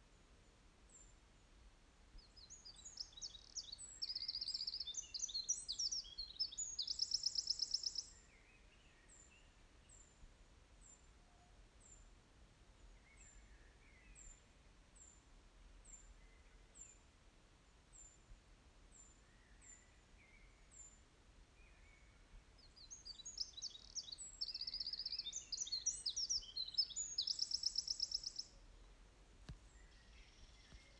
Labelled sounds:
Eurasian Wren (Troglodytes troglodytes)
- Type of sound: song